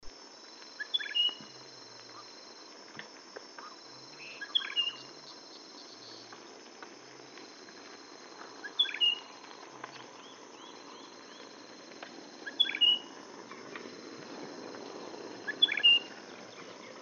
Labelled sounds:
Papyrus Yellow Warbler (Calamonastides gracilirostris)
- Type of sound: song
- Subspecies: bensoni
- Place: Nchelenge Papyrus marsh, Luapula Province, Zambia
- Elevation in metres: 950
- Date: 2021-12-18